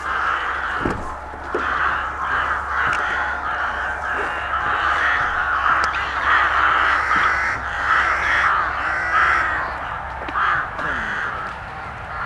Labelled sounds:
Rook (Corvus frugilegus)
- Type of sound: call